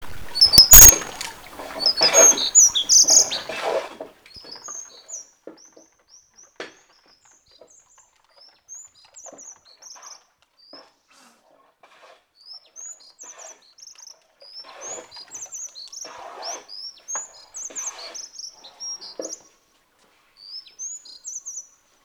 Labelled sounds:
Plumbeous Water Redstart (Phoenicurus fuliginosus)
- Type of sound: song
- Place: Huang Sha, (near He Cun, Wuyuan) Jiangxi, China
- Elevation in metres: 190
- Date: 2010-10-03 07:00